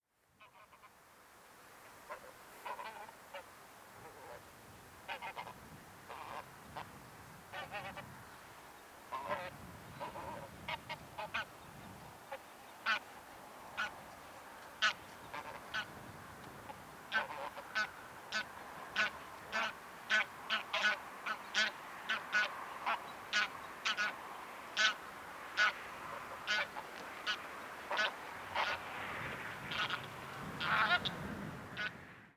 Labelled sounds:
Greylag Goose (Anser anser)
- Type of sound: flight call
- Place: Gmina Osieczna (near Kąty), leszczyński, Wielkopolskie, Poland
- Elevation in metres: 80
- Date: 2021-01-05 10:00
- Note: ME 66, ZOOM H5